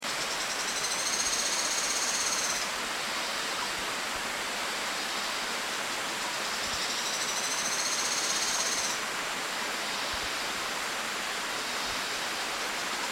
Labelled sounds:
Sharp-tailed Streamcreeper (Lochmias nematura)
- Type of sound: song
- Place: Cerro Pirre, north slope, Panama
- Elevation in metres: 650
- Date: 2010-07-08 11:00
- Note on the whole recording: The first documentation of this species from North America in over a decade- bad river noise in bg